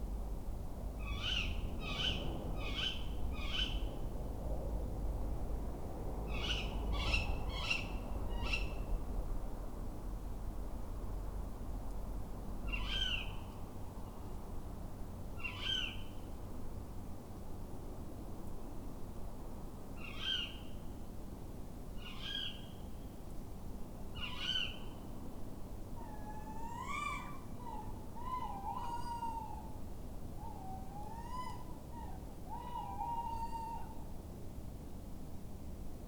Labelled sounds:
Tawny Owl (Strix aluco)
- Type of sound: nocturnal flight call
- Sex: female, male
- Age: adult
- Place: Great Britain (near Huddersfield), West Yorkshire, England, United Kingdom
- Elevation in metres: 150
- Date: 2021-07-30 01:00